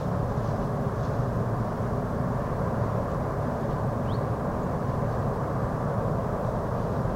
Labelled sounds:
Common Chiffchaff (Phylloscopus collybita)
- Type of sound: nocturnal flight call
- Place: Mouroux, Seine-et-Marne, Île-de-France, France
- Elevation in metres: 140
- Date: 2022-09-29 04:30